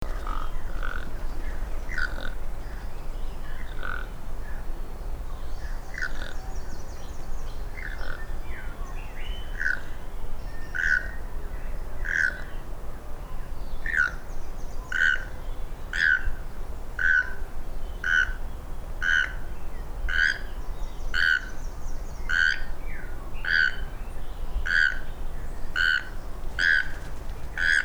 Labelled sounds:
Choco Toucan (Ramphastos brevis)
- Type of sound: song
- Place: Distrito Metropolitano de Quito, Pichincha, Parroquia Nanegalito, Nueva Granada, Hacienda Los Yumbos, Ecuador
- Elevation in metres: 1600
- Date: 2020-08-30 06:44